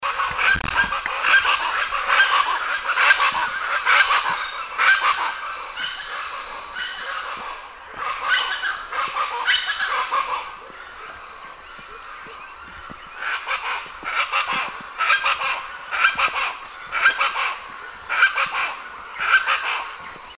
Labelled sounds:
Plain Chachalaca (Ortalis vetula)
- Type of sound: call
- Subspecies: vetula
- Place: Tikal National Park, old airstrip, Peten, Guatemala
- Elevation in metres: 240
- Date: 2013-03-11 05:30
- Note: Plenty of these guys going off at first light in forest on either side of the old airstrip